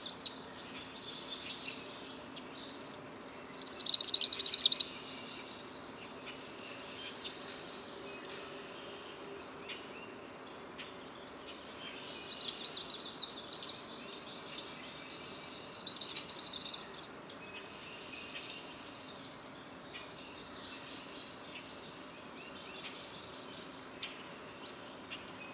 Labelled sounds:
Palm Warbler (Setophaga palmarum)
- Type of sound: song